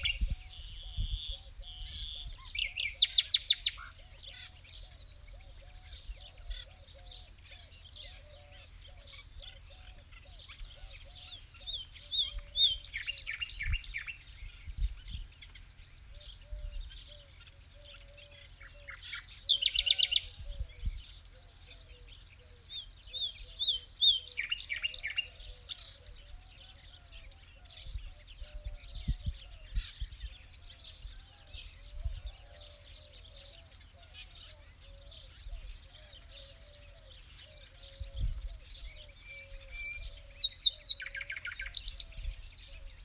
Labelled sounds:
Common Nightingale (Luscinia megarhynchos)
- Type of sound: song